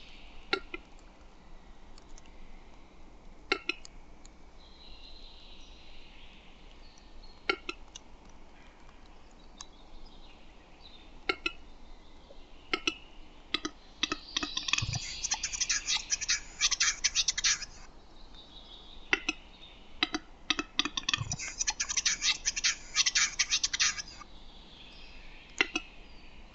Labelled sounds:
Western Capercaillie (Tetrao urogallus)